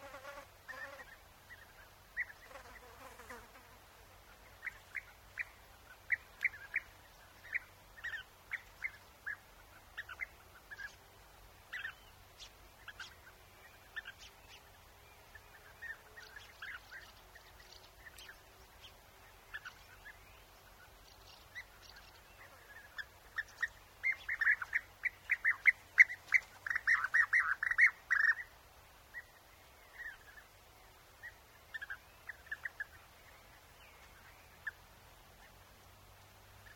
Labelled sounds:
European Bee-eater (Merops apiaster)